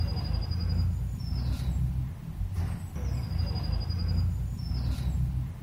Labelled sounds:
Eurasian Blue Tit (Cyanistes caeruleus)
- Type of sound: call
- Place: Rennes, Ille-et-Vilaine, Bretagne, France
- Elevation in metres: 40
- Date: 2017-04-11 19:30